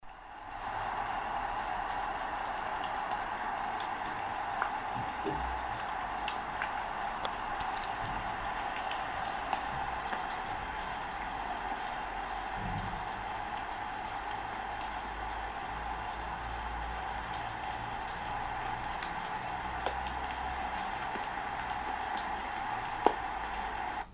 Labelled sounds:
Dunnock (Prunella modularis)
- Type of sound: call
- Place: Plaiaundi, Irun, Gipuzkoa, Euskadi, Spain
- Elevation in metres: 0
- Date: 2017-12-08 17:00